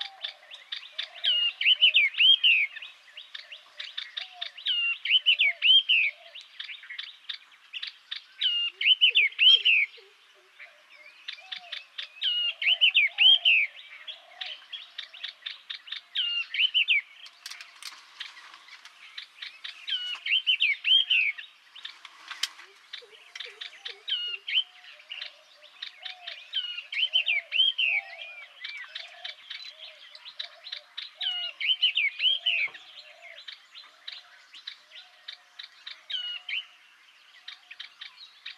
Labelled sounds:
Yellow-eyed Babbler (Chrysomma sinense)
- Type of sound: song